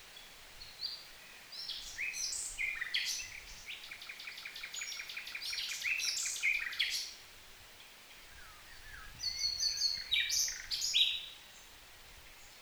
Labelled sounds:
Common Nightingale (Luscinia megarhynchos)
- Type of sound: song